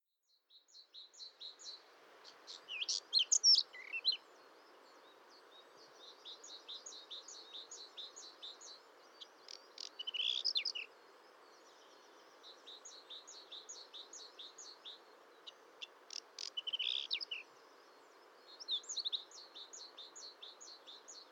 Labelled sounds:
Whinchat (Saxicola rubetra)
- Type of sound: song
- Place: Turlough Hill, Wicklow, County Wicklow, Ireland
- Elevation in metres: 700
- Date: 2022-05-07 08:30